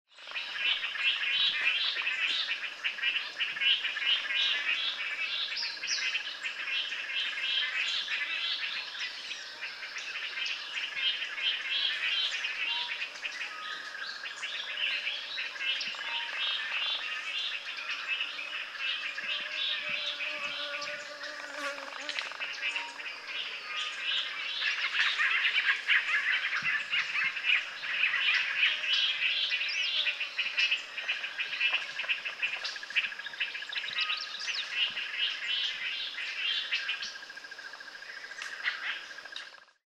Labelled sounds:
Black-throated Wattle-eye (Platysteira peltata)
- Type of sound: song
- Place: Chiengi-Kaputa road, Luapula province, Zambia
- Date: 2016-09-20 07:30